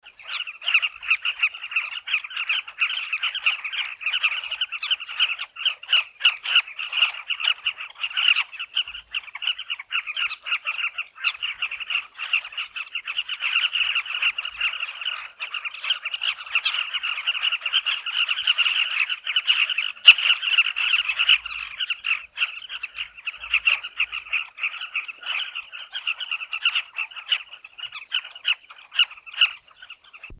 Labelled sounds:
Southern Carmine Bee-eater (Merops nubicoides)
- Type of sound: Call
- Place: South Luangwa National Park Kapamba, Zambia
- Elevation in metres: 510
- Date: 2005-10-20 06:30
- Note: Flock of approx 500 birds breeding in riverbank